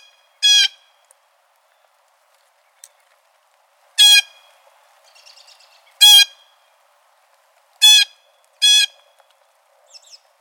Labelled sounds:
Blue Jay (Cyanocitta cristata)
- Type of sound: call